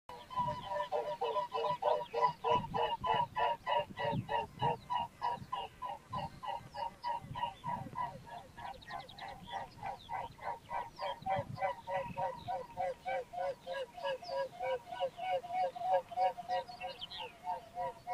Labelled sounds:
Mute Swan (Cygnus olor)
- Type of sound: wing noise
- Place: Oder-Spree (near Tauche), Brandenburg, Germany
- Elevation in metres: 50
- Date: 2015-04-06 08:05